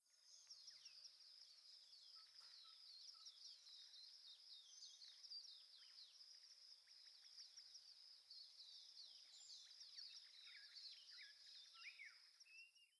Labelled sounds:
Pale White-eye (Zosterops flavilateralis)
- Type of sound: song
- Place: Masinga (near Mavuria), Masinga, Machakos County, Kenya
- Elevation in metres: 1100
- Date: 2022-05-14 06:00